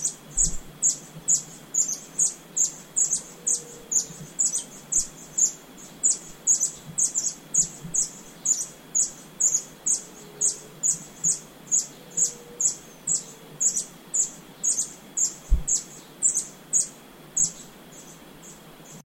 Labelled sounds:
Planalto Hermit (Phaethornis pretrei)
- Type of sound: song